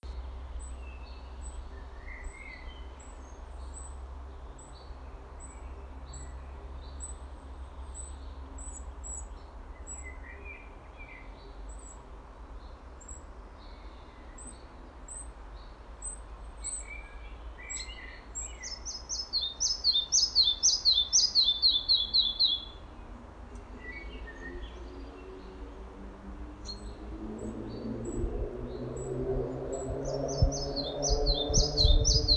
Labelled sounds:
Red-breasted Flycatcher (Ficedula parva)
- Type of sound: call, song
- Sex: male
- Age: juvenile
- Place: Årike Fyris, Uppsala, Sweden
- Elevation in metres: 30
- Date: 2021-05-31 12:00